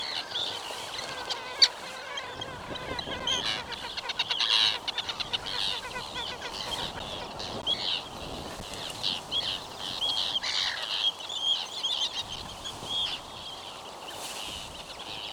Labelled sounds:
Horned Grebe (Podiceps auritus)
- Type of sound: song
- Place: Northeastern Region, Iceland
- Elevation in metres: 40
- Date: 2018-07-27 06:00